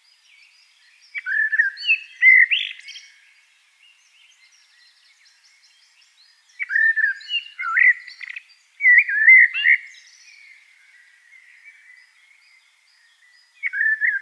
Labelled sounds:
Common Blackbird (Turdus merula)